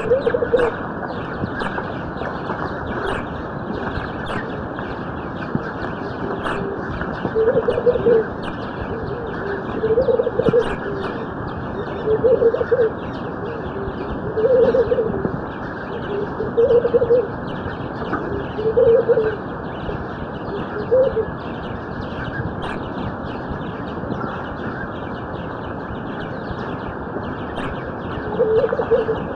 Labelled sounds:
Laughing Dove (Spilopelia senegalensis)
- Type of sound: song